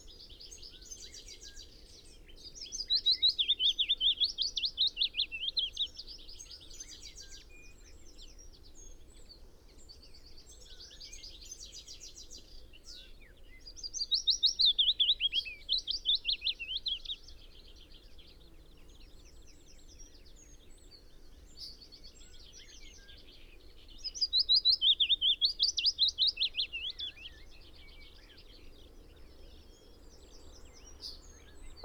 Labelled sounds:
Willow Warbler (Phylloscopus trochilus)
- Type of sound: song